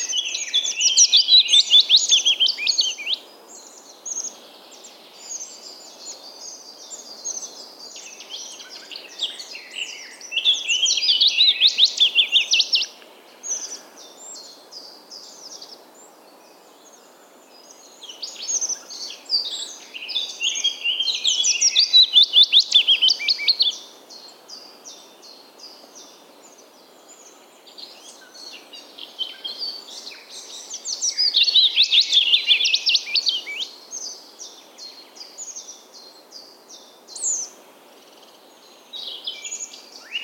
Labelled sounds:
Willow Warbler (Phylloscopus trochilus)
- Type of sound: song